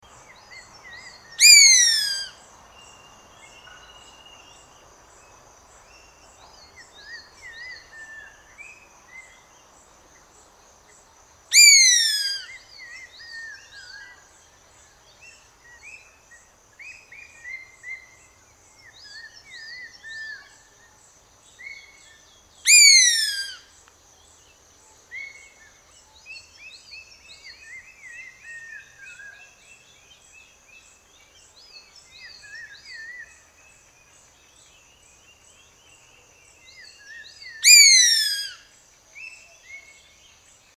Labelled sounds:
Lizard Buzzard (Kaupifalco monogrammicus)
- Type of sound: call
- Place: Mwekera Forestry College, Kitwe, Copperbelt, Zambia
- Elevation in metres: 1200
- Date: 2023-12-19
- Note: Calling from branch